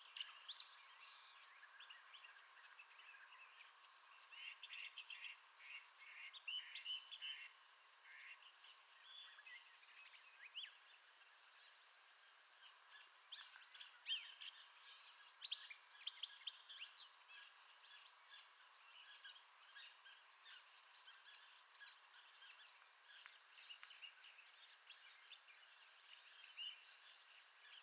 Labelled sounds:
Curve-billed Thrasher (Toxostoma curvirostre)